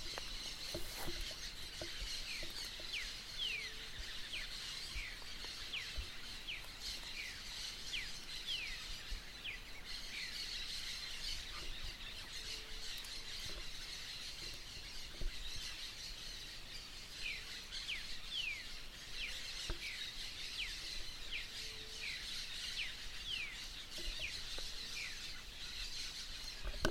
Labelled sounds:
Streaked Saltator (Saltator striatipectus)
- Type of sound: song